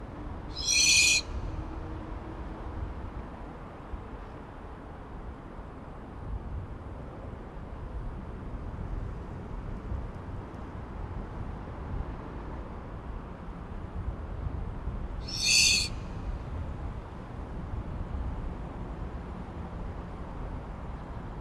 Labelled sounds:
Western Barn Owl (Tyto alba)
- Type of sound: call
- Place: Singapore
- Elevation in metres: 0
- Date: 2021-04-22 20:30